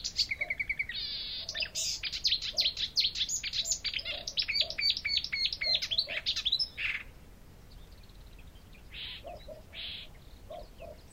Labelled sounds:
Marsh Warbler (Acrocephalus palustris)
- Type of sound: song